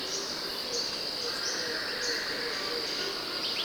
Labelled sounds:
Eastern Bronze-naped Pigeon (Columba delegorguei)
- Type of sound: song
- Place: Vikongwa camp and general area, Ndundulu, Udzungwa Mts, Tanzania
- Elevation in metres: 1385
- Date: 2018-11-02 08:26